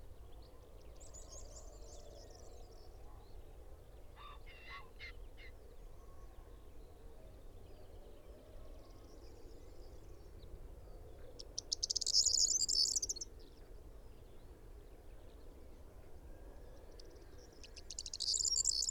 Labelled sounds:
Corn Bunting (Emberiza calandra)
- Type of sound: song